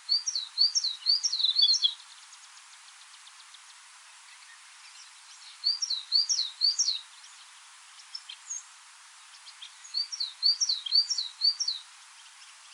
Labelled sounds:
Coal Tit (Periparus ater)
- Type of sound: song